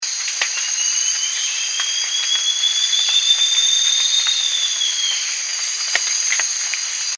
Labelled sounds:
Ocellated Antbird (Phaenostictus mcleannani)
- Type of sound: song
- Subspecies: pacificus
- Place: Rio Canandé Reserve, Esmeraldas, Ecuador
- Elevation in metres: 350
- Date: 2004-10-19 06:15